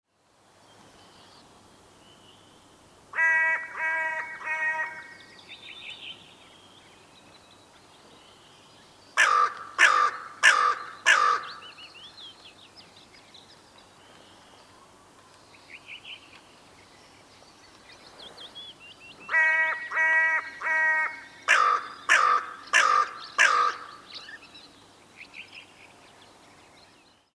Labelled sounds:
Hooded Crow (Corvus cornix)
- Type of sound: call
- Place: Vestvågøy, Nordland, Norway
- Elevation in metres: 20
- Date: 2018-06-02